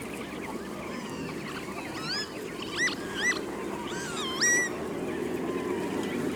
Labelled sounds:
Northern Lapwing (Vanellus vanellus)
- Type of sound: flight call, song
- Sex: male
- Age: adult
- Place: Arrondissement Diksmuide (near Diksmuide), West Flanders, Flanders, Belgium
- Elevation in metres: 0
- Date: 2024-03-04 14:30
- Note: AUDACITY : ôté d'un long rush et laissé dans son jus. Ces cris (ou chant : marquer territoire et attirer femelle) sont émis en vol acrobatique